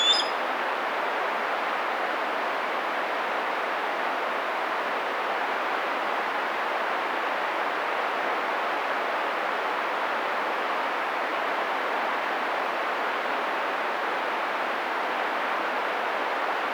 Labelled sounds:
Harris's Hawk (Parabuteo unicinctus)